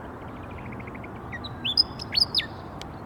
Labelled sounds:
Willie Wagtail (Rhipidura leucophrys)
- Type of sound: call, song
- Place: Wanniassa Hills Nature Reserve, Australian Capital Territory, Australia
- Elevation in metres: 700
- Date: 2015-04-23 07:26